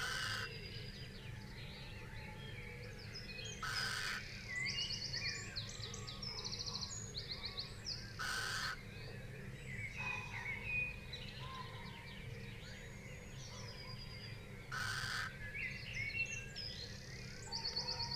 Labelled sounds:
Little Owl (Athene noctua)
- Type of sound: call